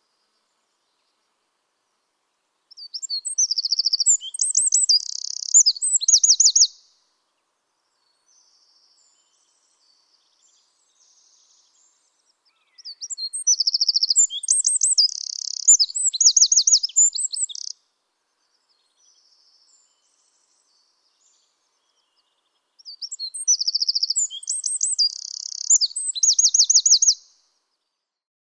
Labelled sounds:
Eurasian Wren (Troglodytes troglodytes)
- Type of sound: song